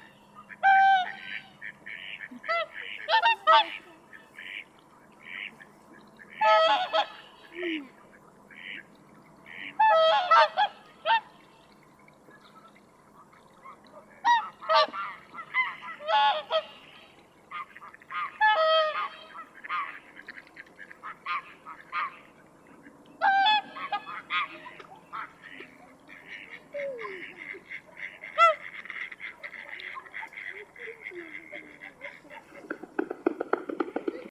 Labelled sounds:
Whooper Swan (Cygnus cygnus)
- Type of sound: alarm call